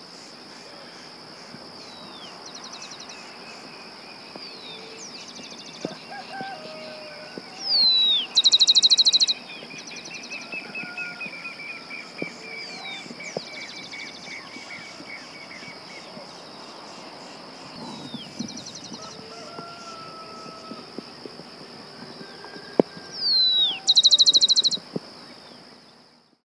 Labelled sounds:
Rufous-collared Sparrow (Zonotrichia capensis)
- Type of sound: song